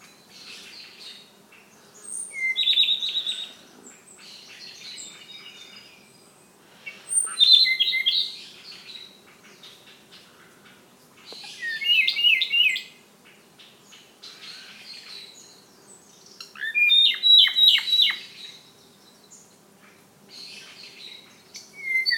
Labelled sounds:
Ryukyu Robin (Larvivora komadori)
- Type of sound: song